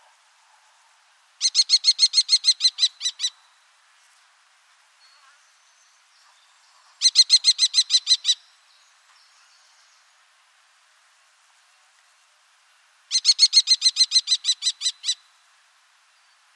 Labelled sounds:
Common Kestrel (Falco tinnunculus)
- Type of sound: song
- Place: Sarcenas, Isère, Rhône-Alpes, France
- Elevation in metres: 1100
- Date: 2015-07-21 09:00